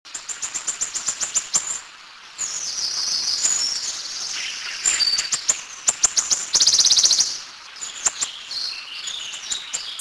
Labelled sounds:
Wood Warbler (Phylloscopus sibilatrix)
- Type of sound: song
- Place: Strid Woods, Wharfe Valley, North Yorkshire, UK, United Kingdom
- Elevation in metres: 150